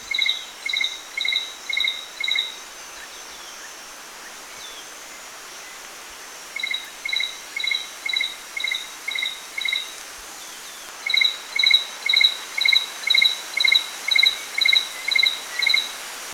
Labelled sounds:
Stierling's Wren-Warbler (Calamonastes stierlingi)
- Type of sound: song